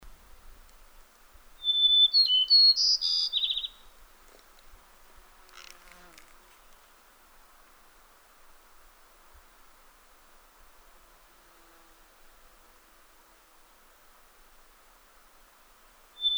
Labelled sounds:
White-crowned Sparrow (Zonotrichia leucophrys)
- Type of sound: song
- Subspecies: oriantha
- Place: Improvement District No. 4 (near Waterton), Division No. 3, Alberta, Canada
- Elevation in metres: 1300
- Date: 2015-05-10 11:30
- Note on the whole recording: A fairly common song type from dark-lored oriantha breeding in Waterton Lakes National Park